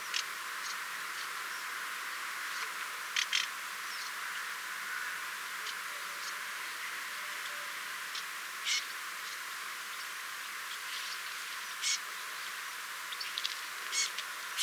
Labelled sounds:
Sedge Warbler (Acrocephalus schoenobaenus)